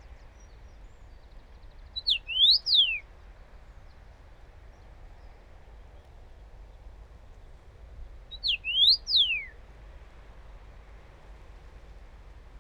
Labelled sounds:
Common Rosefinch (Carpodacus erythrinus)
- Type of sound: song